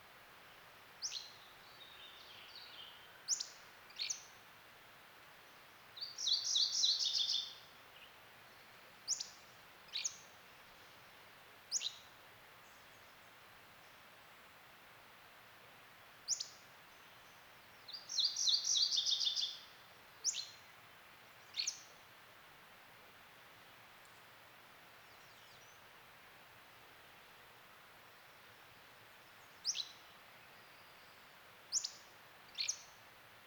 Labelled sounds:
Hammond's Flycatcher (Empidonax hammondii)
- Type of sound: song
- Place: Domano Park, Canada
- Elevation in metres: 600
- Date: 2022-06-12 06:00